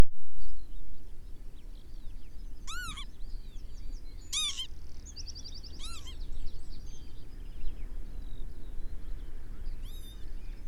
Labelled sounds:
Northern Lapwing (Vanellus vanellus)
- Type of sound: call
- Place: Ryedale District (near Helperthorpe), North Yorkshire, England, United Kingdom
- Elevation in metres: 80
- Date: 2013-05-20 05:40